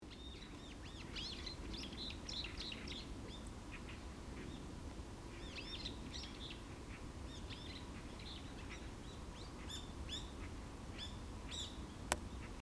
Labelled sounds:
Brown-eared Bulbul (Hypsipetes amaurotis)
- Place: Jinshitan, Liaoning Province, China
- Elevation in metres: 10
- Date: 2011-12-31